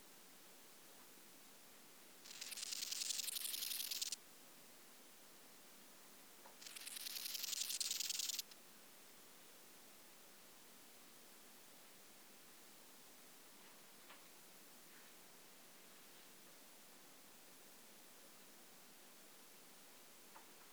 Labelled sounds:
Eisentraut's Bow-winged Grasshopper (Chorthippus eisentrauti)
- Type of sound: calling song